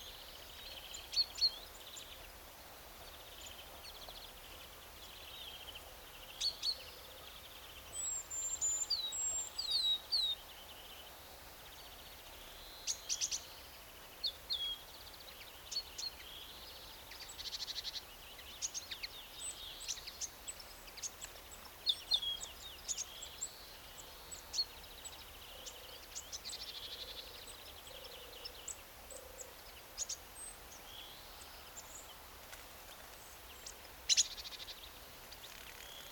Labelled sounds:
Great Tit (Parus major)
- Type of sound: call